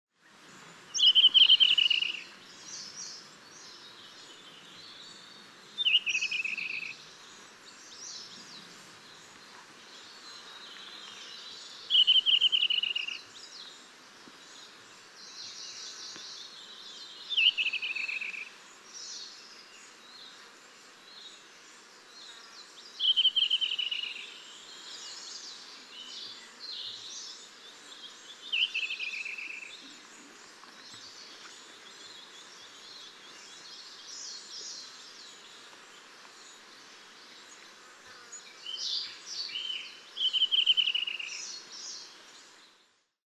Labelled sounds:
Himalayan Bluetail (Tarsiger rufilatus)
- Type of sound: song
- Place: Beishan National Forest Park, Qinghai, China
- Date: 2019-07-07 09:30